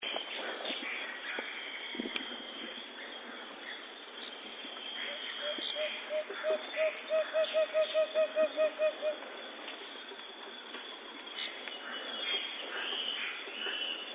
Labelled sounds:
Tawny-bellied Screech Owl (Megascops watsonii)
- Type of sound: song
- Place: Itaituba, Para, Brazil
- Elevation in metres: 70
- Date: 2012-07-26 06:30